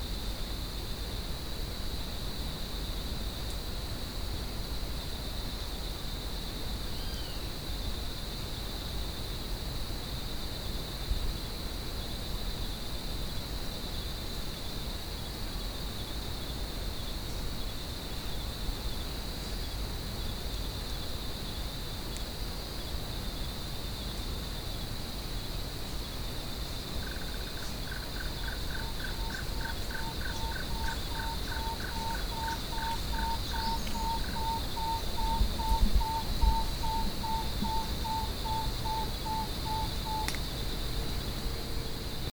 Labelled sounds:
Spotted Bamboowren (Psilorhamphus guttatus)
- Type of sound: song